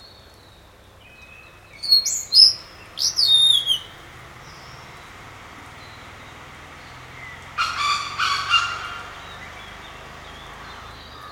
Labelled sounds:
Nilgiri Blue Robin (Sholicola major)
- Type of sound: song